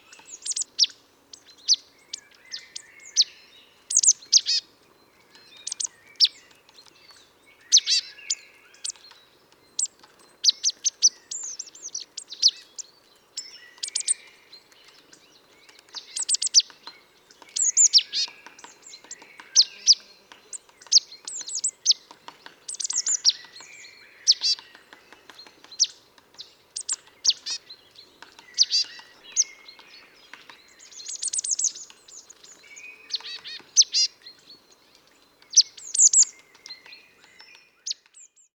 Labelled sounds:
Marsh Tit (Poecile palustris)
- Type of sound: call